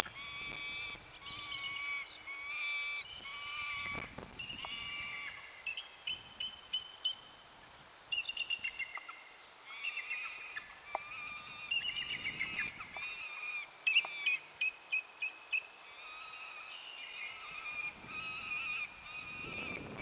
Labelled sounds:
Bald Eagle (Haliaeetus leucocephalus)
- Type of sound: call
- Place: Clallam County, Washington, United States
- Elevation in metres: 0
- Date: 2020-08-10 10:48